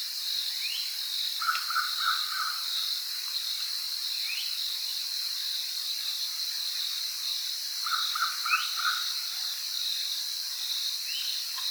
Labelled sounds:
Barred Owl (Strix varia)